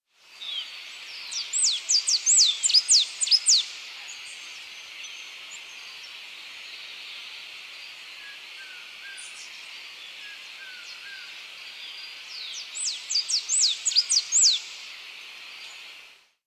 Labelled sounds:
Blue-and-yellow Tanager (Rauenia bonariensis)
- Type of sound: song
- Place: Pedro Ruiz area, Amazonas, Peru
- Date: 2008-01-06 08:30
- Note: ID certainty 100%. (Archiv. tape 527 side A track 18 seq. A)